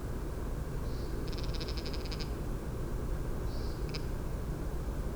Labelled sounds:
American Woodcock (Scolopax minor)
- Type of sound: nocturnal flight call
- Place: Township Of Cavan Monaghan (near Millbrook), Peterborough County, Ontario, Canada
- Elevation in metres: 260
- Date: 2022-04-11 01:30
- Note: "Cackle" call